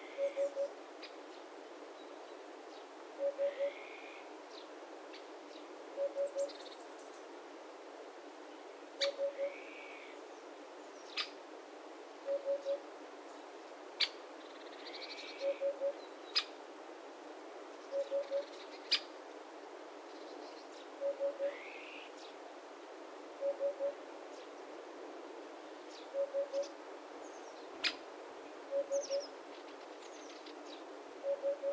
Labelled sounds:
Eurasian Hoopoe (Upupa epops)
- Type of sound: song